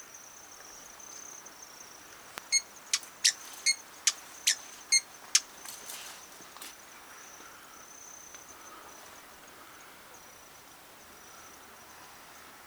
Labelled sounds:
Hooded Visorbearer (Augastes lumachella)
- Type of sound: song